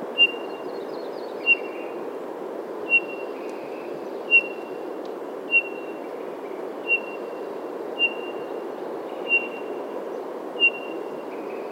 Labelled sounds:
Townsend's Solitaire (Myadestes townsendi)